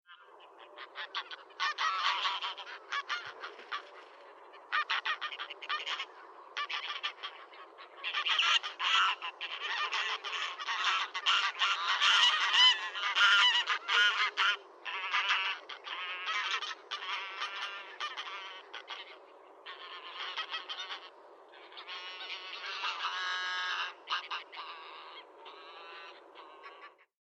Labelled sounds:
Greylag Goose (Anser anser)
- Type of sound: call
- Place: Uitkerkse polders, West-Vlaanderen, Belgium
- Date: 2007-02-04 09:45